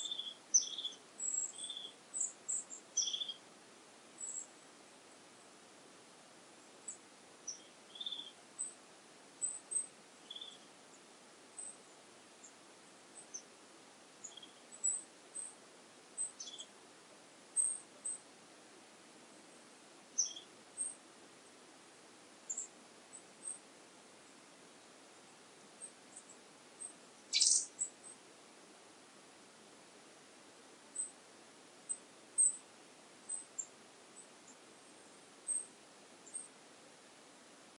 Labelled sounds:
European Crested Tit (Lophophanes cristatus)
- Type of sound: call